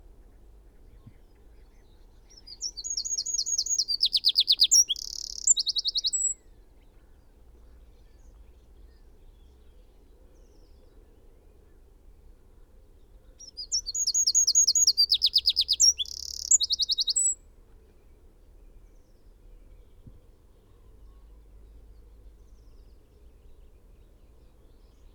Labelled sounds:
Eurasian Wren (Troglodytes troglodytes)
- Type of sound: song
- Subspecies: troglodytes
- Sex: male
- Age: adult
- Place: Ryedale District (near Helperthorpe), North Yorkshire, England, United Kingdom
- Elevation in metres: 80
- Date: 2021-04-22 07:01